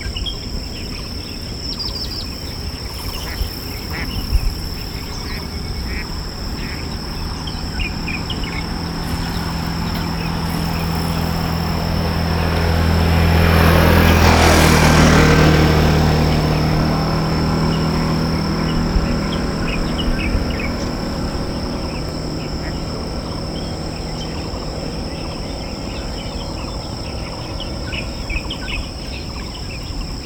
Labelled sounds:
Eastern Spot-billed Duck (Anas zonorhyncha)
- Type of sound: call